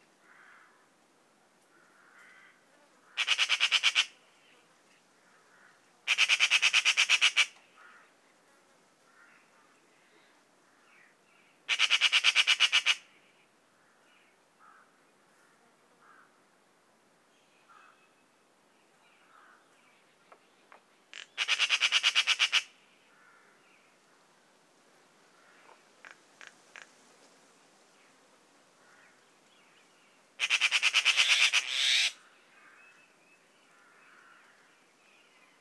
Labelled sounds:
Eurasian Magpie (Pica pica)
- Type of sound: call